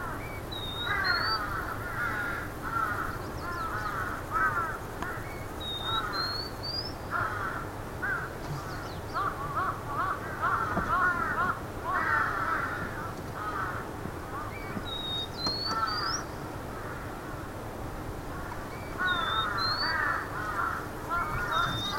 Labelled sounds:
Wallcreeper (Tichodroma muraria)
- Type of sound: song